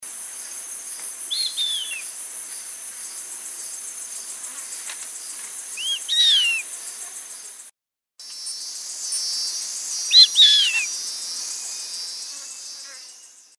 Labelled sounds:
Plumbeous Kite (Ictinia plumbea)
- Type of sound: song
- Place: Iguazu National Park, Misiones, Argentina
- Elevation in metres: 175
- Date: 2002-11-19 16:25
- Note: Humid forest. About 20 Plumbeous and 2 Swallow-tailed Kites were catching flying termites. The Plumbeous Kites would perch in a tree to eat prey and give these calls